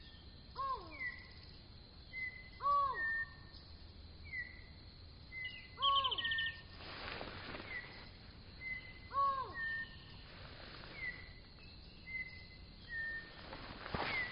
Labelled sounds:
Collared Forest Falcon (Micrastur semitorquatus)
- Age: adult
- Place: Apía, Risaralda-DMI Cuchilla del San Juan, Colombia
- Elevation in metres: 2000
- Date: 2022-12-01 07:00